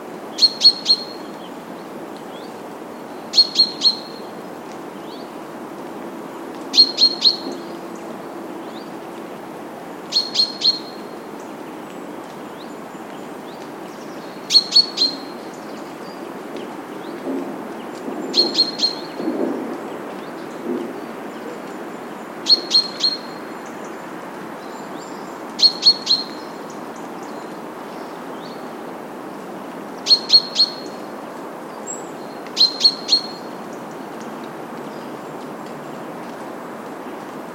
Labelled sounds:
Common Chaffinch (Fringilla coelebs)